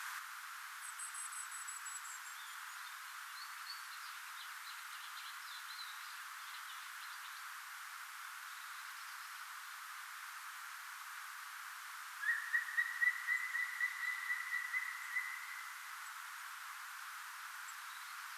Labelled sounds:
Black Woodpecker (Dryocopus martius)
- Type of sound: song
- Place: Siebentischwald, Augsburg, Bavarian Swabia, Bavaria(katta 1), Germany
- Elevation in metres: 500
- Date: 2016-02-09 13:00